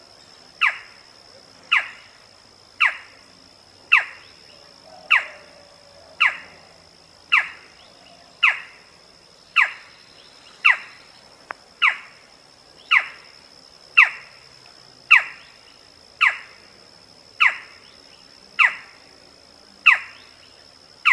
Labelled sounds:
Barred Forest Falcon (Micrastur ruficollis)